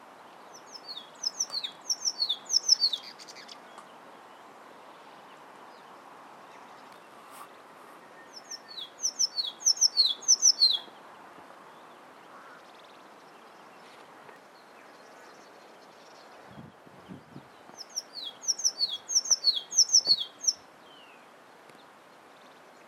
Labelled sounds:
Golden-breasted Bunting (Emberiza flaviventris)
- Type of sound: song
- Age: adult
- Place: Aberdeen Plain, Western District, Eastern Cape, South Africa
- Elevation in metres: 460
- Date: 2020-02-08 06:00
- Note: Bird heard calling from Acacia karoo thicket in the early morning in mid summer